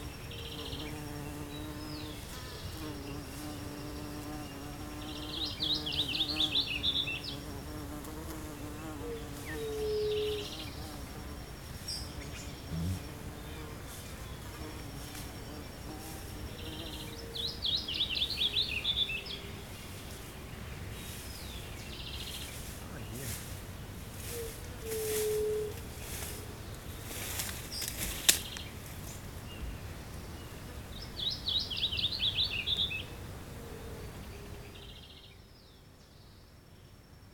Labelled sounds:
Southern Yellowthroat (Geothlypis velata)
- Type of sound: song